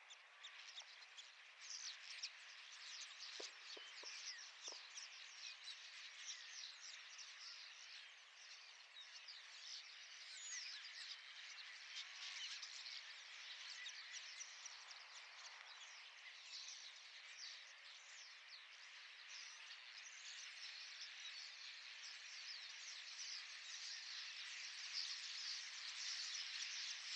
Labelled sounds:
Common Starling (Sturnus vulgaris)